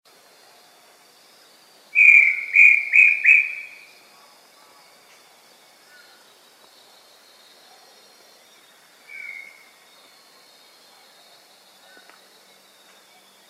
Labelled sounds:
Brown Tinamou (Crypturellus obsoletus)
- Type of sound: song
- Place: Bopiranga, Itanhaém, São Paulo, Brazil
- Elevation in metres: 10
- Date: 2004-08-16 18:00
- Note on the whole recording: DCB 477-26